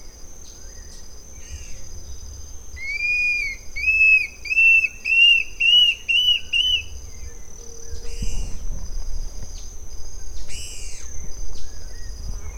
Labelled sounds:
Tufted Antshrike (Mackenziaena severa)
- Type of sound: song